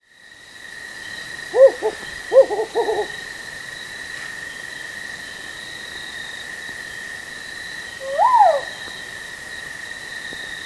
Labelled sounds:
African Wood Owl (Strix woodfordii)
- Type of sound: call, duet
- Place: Southwell, near Port Alfred, Eastern Cape, South Africa
- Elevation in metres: 260
- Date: 2018-05-24 18:58